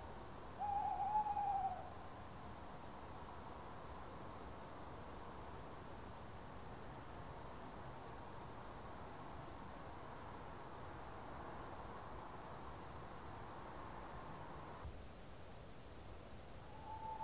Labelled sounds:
Tawny Owl (Strix aluco)
- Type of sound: song